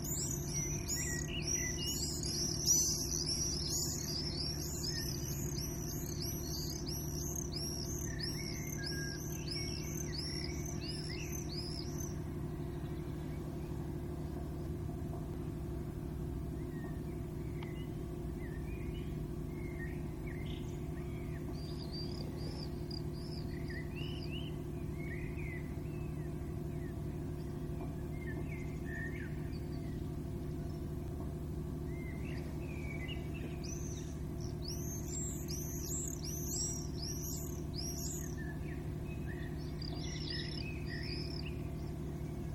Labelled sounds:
Common Swift (Apus apus)